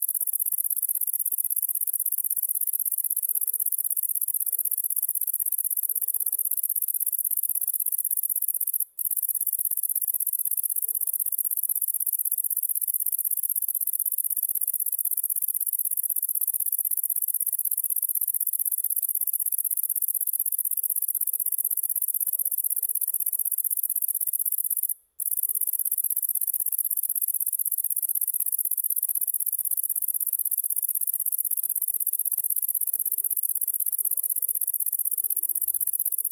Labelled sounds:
Great Green Bush-cricket (Tettigonia viridissima)
- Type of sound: calling song